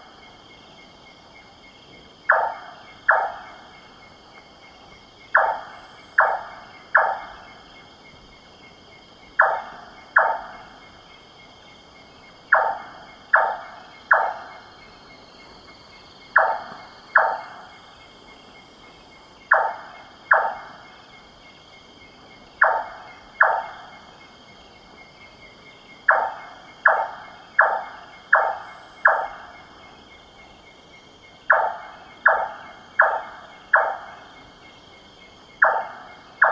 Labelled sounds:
Large-tailed Nightjar (Caprimulgus macrurus)
- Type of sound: song